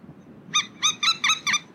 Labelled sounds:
African Wattled Lapwing (Vanellus senegallus)
- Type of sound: call
- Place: Klerksdorp (near Orkney), Northern Free State, Free State, South Africa
- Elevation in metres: 1300
- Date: 2018-08-25 16:30
- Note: All noise removed. At wetland created by mine runoff